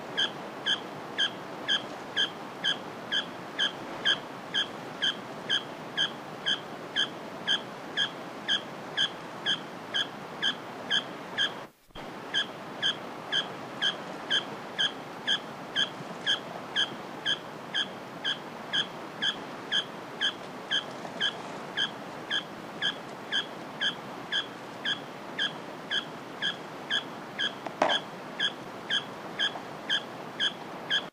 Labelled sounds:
Vilcabamba Tapaculo (Scytalopus urubambae)
- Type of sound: song